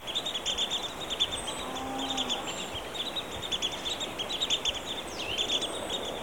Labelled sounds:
Pygmy Nuthatch (Sitta pygmaea)
- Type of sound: call
- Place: Cerro El Potosi, Nuevo Leon 2000 -, Mexico
- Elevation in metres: 3700
- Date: 2000-06-01 14:00